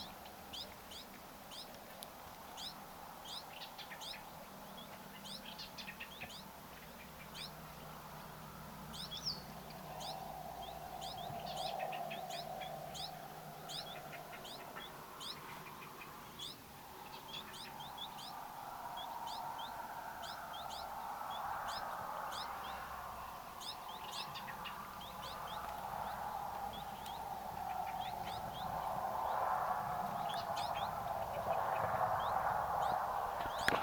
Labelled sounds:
Red-billed Firefinch (Lagonosticta senegala)
- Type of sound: call